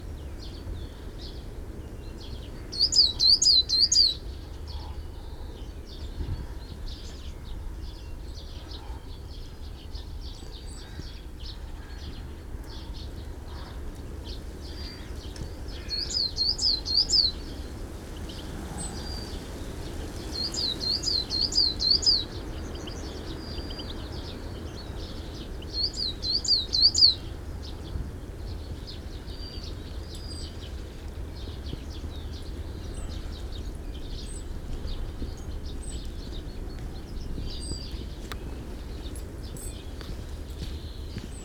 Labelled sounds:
Coal Tit (Periparus ater)
- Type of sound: song
- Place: Ryedale District (near West Lutton), North Yorkshire, England, United Kingdom
- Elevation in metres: 100
- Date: 2011-03-09 07:52